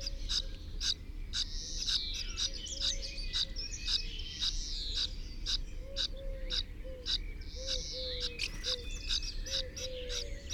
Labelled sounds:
Common House Martin (Delichon urbicum)